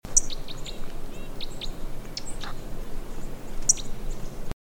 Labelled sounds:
Orange-crowned Warbler (Leiothlypis celata)
- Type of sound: call
- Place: Rocky Point Bird Observatory, Metchosin, Vancouver Island, BC, Canada
- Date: 2012-09-01 07:07